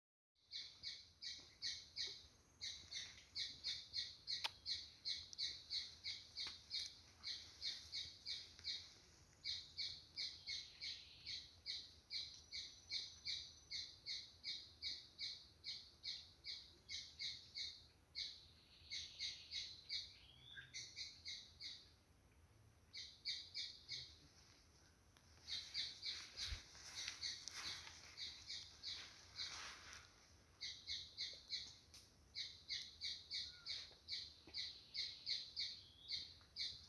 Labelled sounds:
Abyssinian Thrush (Turdus abyssinicus)
- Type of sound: flight call
- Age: adult
- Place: Sing'isi, Meru, Arusha Region, Tanzania
- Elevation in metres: 2000
- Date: 2021-02-06 10:30